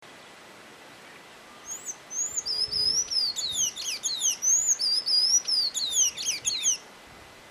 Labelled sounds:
Sayaca Tanager (Thraupis sayaca)
- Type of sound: metros song
- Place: Porto Estrela, Mato Grosso aproximadamente, Brazil
- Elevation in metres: 700
- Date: 2017-08-29 07:30